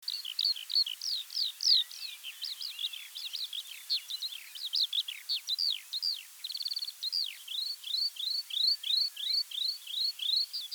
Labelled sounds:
Eurasian Skylark (Alauda arvensis)
- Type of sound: song
- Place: Feldmark am Egelsee (near Hofstetten), Landsberg/Lech, Oberbayern, Bayern, Germany
- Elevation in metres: 650
- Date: 2011-05-02 10:23